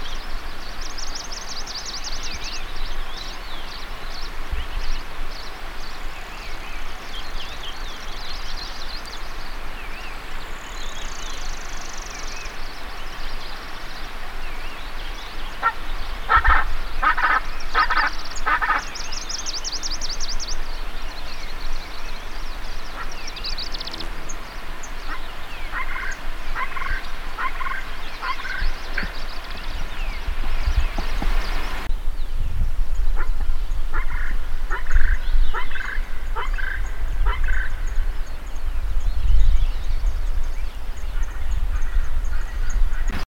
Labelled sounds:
White Eared Pheasant (Crossoptilon crossoptilon)
- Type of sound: song